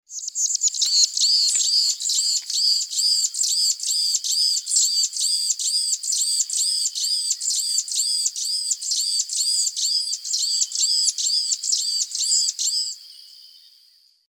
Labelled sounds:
Black-capped Tanager (Stilpnia heinei)
- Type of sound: song
- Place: Napo: 'Cabañas San Isidro', 1-2 km SW Cosanga, Ecuador
- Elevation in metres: 2050